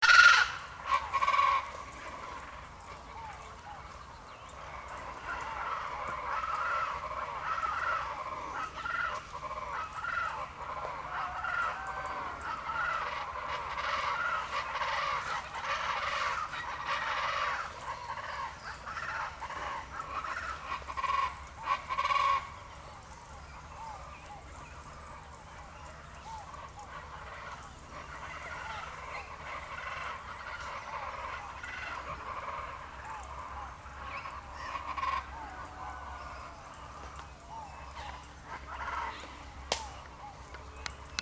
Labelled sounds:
White-bellied Chachalaca (Ortalis leucogastra)
- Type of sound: song
- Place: La Guayaba, Isla Zacate Grande, Valle, Honduras
- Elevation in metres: 110
- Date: 2016-04-23 07:30